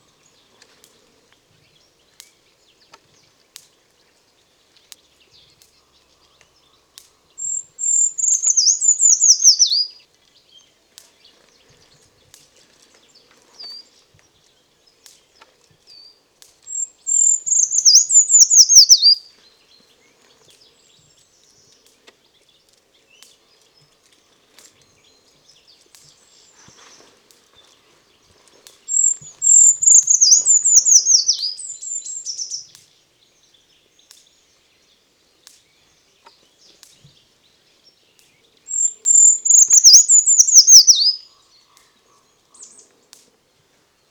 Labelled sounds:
Eurasian Treecreeper (Certhia familiaris)
- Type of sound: song